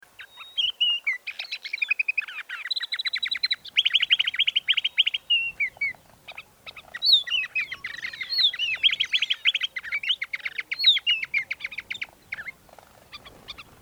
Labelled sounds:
Banded Parisoma (Curruca boehmi)
- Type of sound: song
- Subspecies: somalica
- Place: Mega-Soda area, Oromia, Ethiopia
- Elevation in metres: 1500
- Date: 2015-12-21